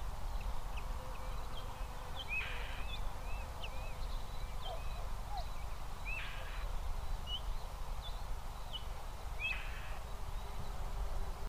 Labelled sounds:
Black-winged Kite (Elanus caeruleus)